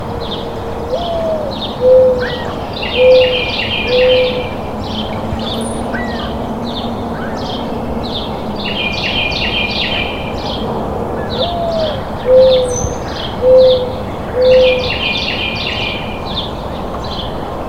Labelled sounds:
Mourning Dove (Zenaida macroura)
- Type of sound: song
- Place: Michigan, South Rockwood, United States
- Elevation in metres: 180
- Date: 2007-04-10